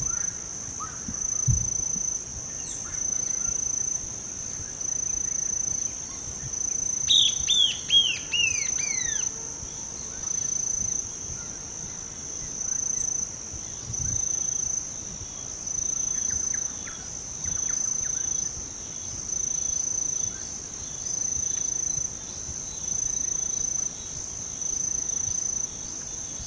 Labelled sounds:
Narrow-billed Woodcreeper (Lepidocolaptes angustirostris)